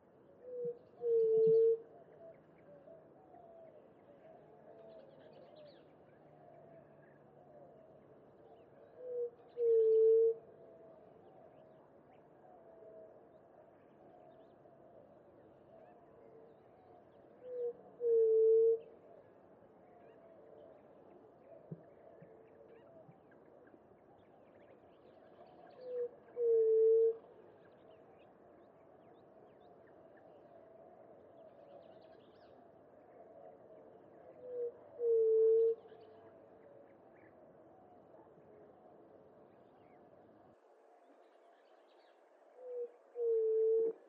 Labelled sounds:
White-tipped Dove (Leptotila verreauxi)
- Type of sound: song